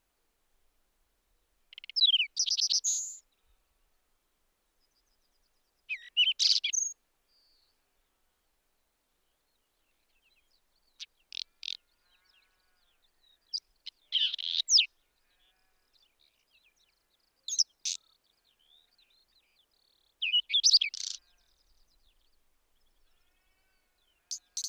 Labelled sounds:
Whinchat (Saxicola rubetra)